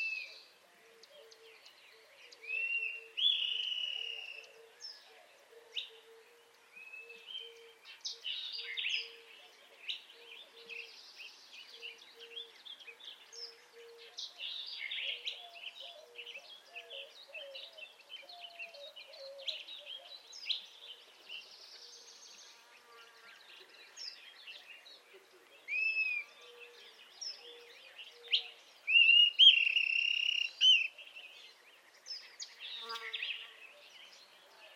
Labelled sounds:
White-eyed Vireo (Vireo griseus)
- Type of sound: song